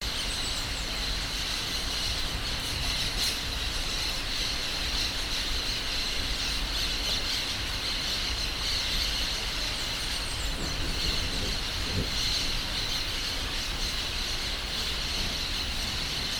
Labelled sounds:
Orange-chinned Parakeet (Brotogeris jugularis)
- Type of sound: song
- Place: Torti, Panama
- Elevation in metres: 120
- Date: 2017-06-06 18:04
- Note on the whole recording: Hundreds of parakeets at their night roost in Torti